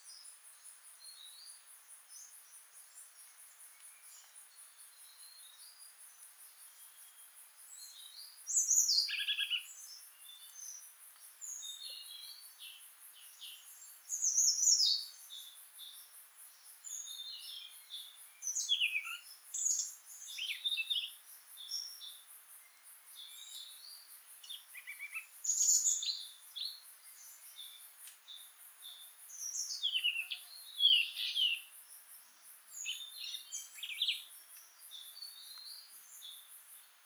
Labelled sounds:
Hainan Blue Flycatcher (Cyornis hainanus)
- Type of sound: song